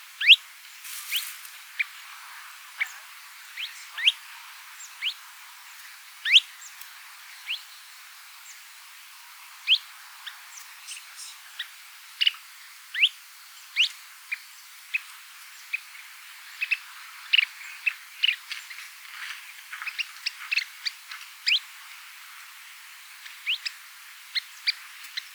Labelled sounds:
Kentish Plover (Charadrius alexandrinus)
- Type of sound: alarm call